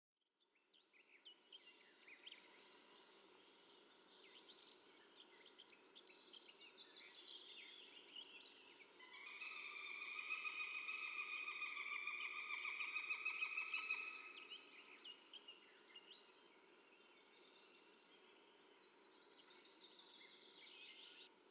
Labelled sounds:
Northern Goshawk (Accipiter gentilis)
- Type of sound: begging call, call
- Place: Sätra, Undenäs, Västergötland, Sweden
- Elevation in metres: 110
- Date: 2016-06-25 00:00
- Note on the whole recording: Recorded at nest with deployed microphone Telinga PRO 6. The recording was made at the same time with XC347572 - XC347578